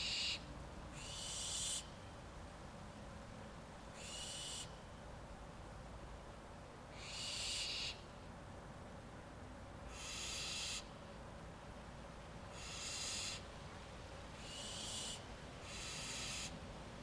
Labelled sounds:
Western Barn Owl (Tyto alba)